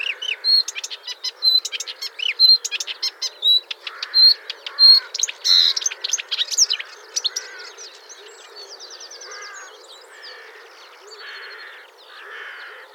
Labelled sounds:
Marsh Warbler (Acrocephalus palustris)
- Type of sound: song